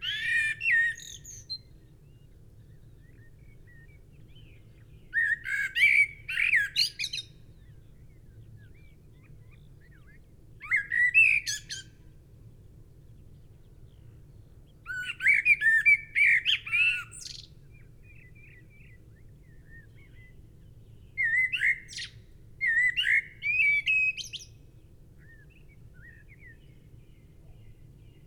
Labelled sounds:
Common Blackbird (Turdus merula)
- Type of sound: song